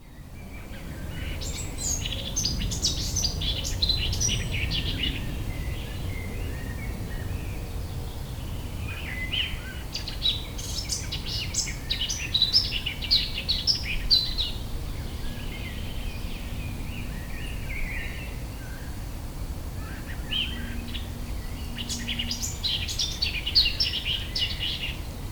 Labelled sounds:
Eurasian Blackcap (Sylvia atricapilla)
- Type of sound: song
- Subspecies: atricapilla
- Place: La Passon, Thoiry, Ain, France
- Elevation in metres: 650
- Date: 2013-06-21 08:00
- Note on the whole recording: Very hoarse song; didn't manage to see this bird but am pretty sure it's a Blackcap